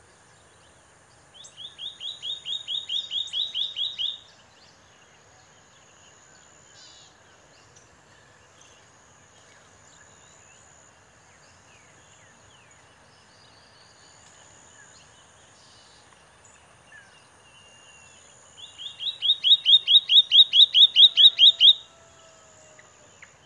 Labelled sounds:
Scrub Greenlet (Hylophilus flavipes)